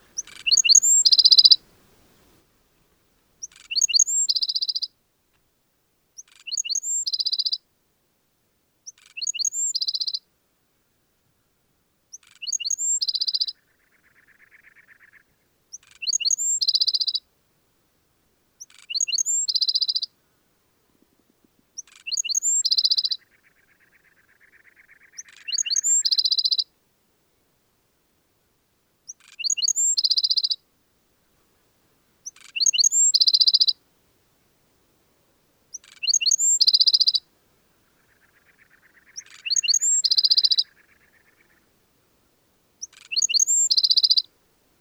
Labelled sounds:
Black-throated Sparrow (Amphispiza bilineata)